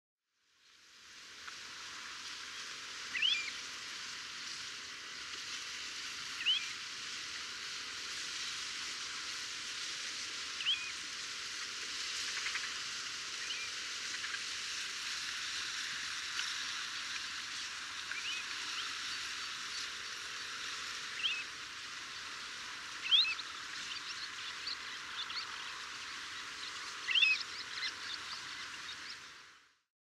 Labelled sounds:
Pacific Golden Plover (Pluvialis fulva)
- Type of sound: flight call
- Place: Ukishima reedbeds, Ibaraki Prefecture, Japan
- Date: 2015-05-16 17:00